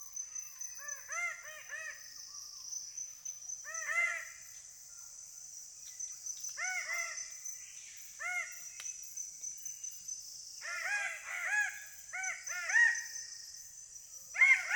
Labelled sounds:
Red Bird-of-paradise (Paradisaea rubra)
- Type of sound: song